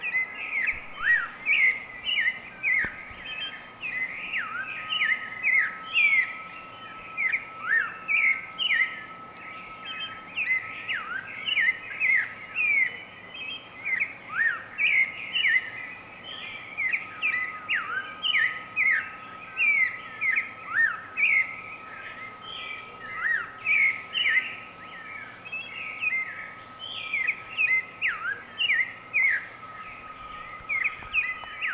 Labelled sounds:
Clay-colored Thrush (Turdus grayi)
- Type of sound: song
- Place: Soberanía National Park (near Gamboa), Colon, Colon, Panama
- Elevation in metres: 60
- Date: 2013-04-05 06:00